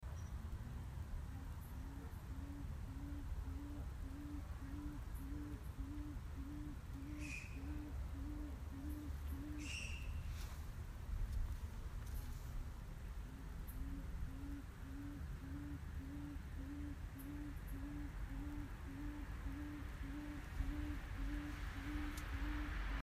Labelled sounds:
Tawny Frogmouth (Podargus strigoides)
- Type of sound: call
- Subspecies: strigoides
- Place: Vincent Street (near Coburg), Moreland City, Victoria, Australia
- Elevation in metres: 60
- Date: 2017-01-27 22:00
- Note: A bird calling while perching on my neighbour's TV antenna. Grey-headed Flying-fox can also be heard